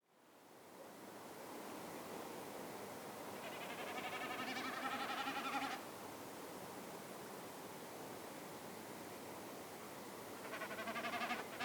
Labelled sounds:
Common Snipe (Gallinago gallinago)
- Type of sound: flight call, song
- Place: Gmina Wyry (near Tychy), Powiat mikołowski, śląskie, Poland
- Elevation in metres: 260
- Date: 2021-05-14 21:03
- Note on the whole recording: The same bird as XC648614. Mixed forest, ME 66, Tascam DR-100 MK III